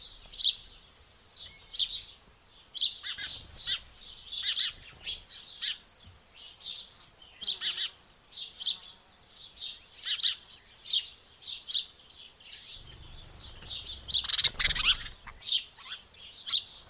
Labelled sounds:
House Sparrow (Passer domesticus)